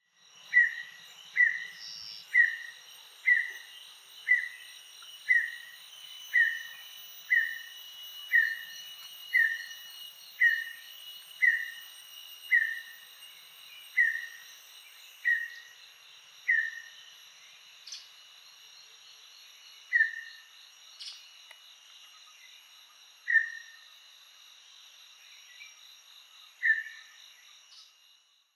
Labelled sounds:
Blue-eared Barbet (Psilopogon duvaucelii)
- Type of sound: song
- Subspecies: cyanotis
- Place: Nakai Neua, Khammouane, Laos
- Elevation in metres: 650
- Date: 2021-07-12 07:30
- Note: Initially mystery recording; in degraded forest/edge of farmland